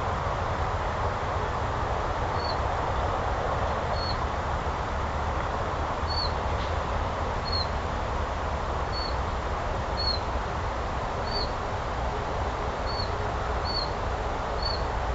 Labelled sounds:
Common Chiffchaff (Phylloscopus collybita)
- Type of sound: call